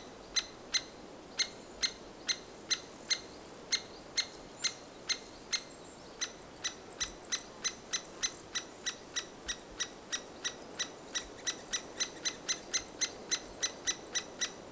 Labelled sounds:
Great Spotted Woodpecker (Dendrocopos major)
- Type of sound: begging call